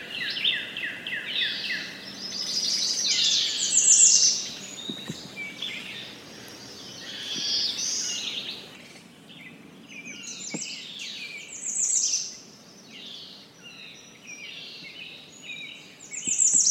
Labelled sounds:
American Redstart (Setophaga ruticilla)